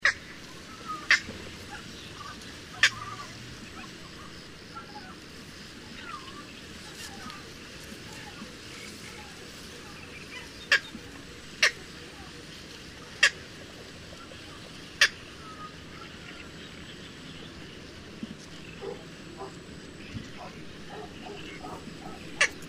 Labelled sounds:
Little Bittern (Ixobrychus minutus)
- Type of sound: alarm call, call
- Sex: male
- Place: El Baix Ebre (near L'Ampolla), Tarragona, Catalunya, Spain
- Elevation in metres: 0
- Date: 2015-07-18 20:33